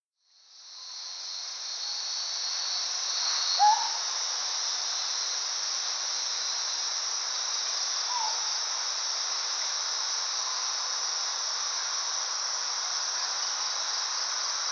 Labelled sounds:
Sunda Scops Owl (Otus lempiji)
- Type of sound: song
- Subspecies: lempiji
- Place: Upper Seletar Reservoir Park, Singapore
- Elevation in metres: 30
- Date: 2020-06-21 19:30